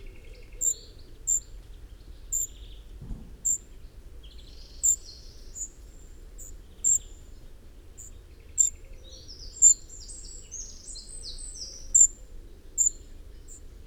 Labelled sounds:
Spotted Flycatcher (Muscicapa striata)
- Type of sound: call